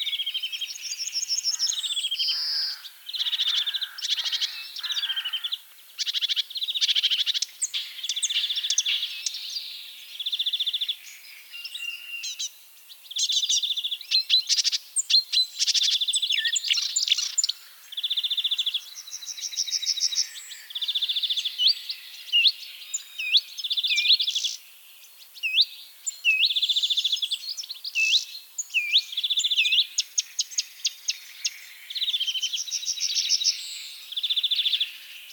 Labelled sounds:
Marsh Warbler (Acrocephalus palustris)
- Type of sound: song